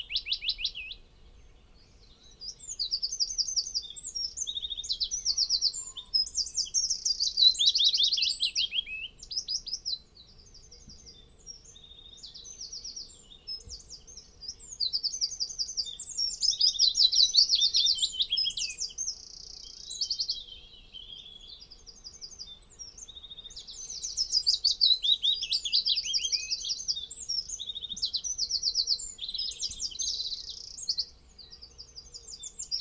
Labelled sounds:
Willow Warbler (Phylloscopus trochilus)
- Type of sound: song